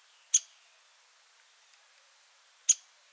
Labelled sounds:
Ladder-backed Woodpecker (Dryobates scalaris)
- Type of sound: call
- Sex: female
- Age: adult
- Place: El Fuerte, Sinaloa, Mexico
- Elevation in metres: 130
- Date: 2020-03-28 08:00